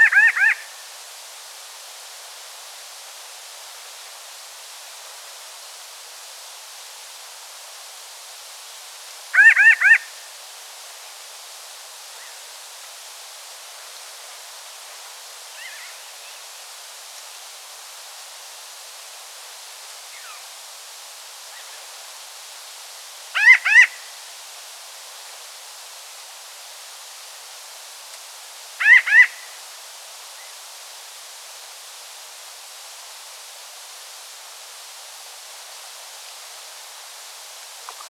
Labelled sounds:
Pinyon Jay (Gymnorhinus cyanocephalus)
- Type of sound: call